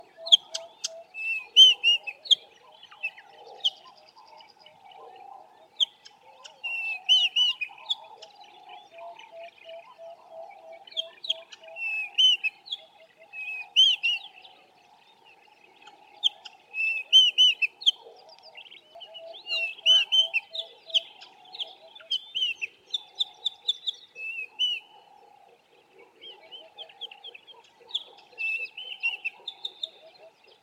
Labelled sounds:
Chestnut-vented Warbler (Curruca subcoerulea)
- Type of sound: imitation, song, mimicry/imitation
- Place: Aberdeen Plain (near Noagashoogte), Western District, Eastern Cape, South Africa
- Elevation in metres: 440
- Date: 2022-07-10 09:30